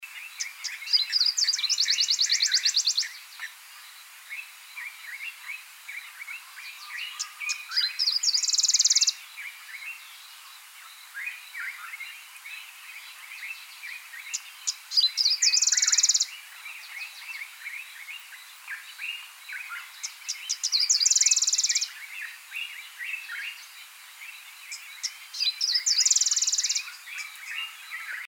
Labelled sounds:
White-bellied Sunbird (Cinnyris talatala)
- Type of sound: song
- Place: Marloth Park, Mpumalanga, South Africa
- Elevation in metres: 240
- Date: 2018-11-19 06:00
- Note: Not seen, most probable sp. Cinnyris talatala. Editing: High-pass filter, some amplification. Recorder: Olympus WS-822